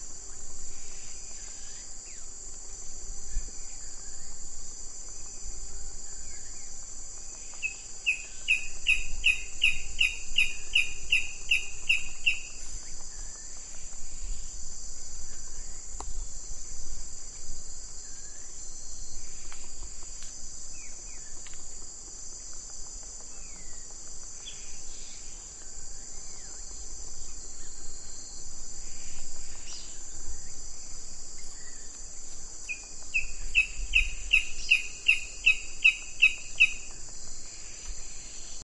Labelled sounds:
Bamboo Antshrike (Cymbilaimus sanctaemariae)
- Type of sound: song